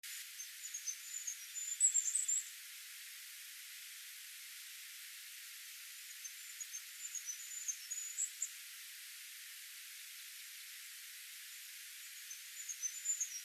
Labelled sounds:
Goldcrest (Regulus regulus)
- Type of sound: song
- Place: augsburg-siebentischwald-ehem. behringer hof, Germany
- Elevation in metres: 500
- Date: 2017-03-10 12:00